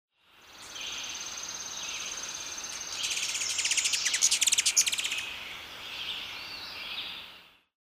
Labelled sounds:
Ruby-throated Hummingbird (Archilochus colubris)
- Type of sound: flight call
- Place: Wyalusing State Park, Wisconsin, United States
- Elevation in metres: 340
- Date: 2011-05-22 08:54
- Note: a bird quickly flew by, from background of a recording of another bird